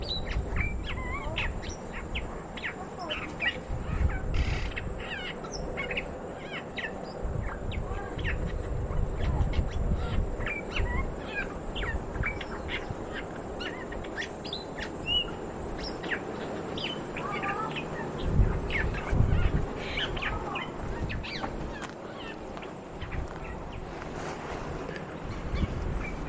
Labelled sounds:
Greater Blue-eared Starling (Lamprotornis chalybaeus)
- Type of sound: song
- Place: Ol Pajeta Conservancy, Laikipia, Kenya
- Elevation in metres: 1800
- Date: 2015-05-02 15:30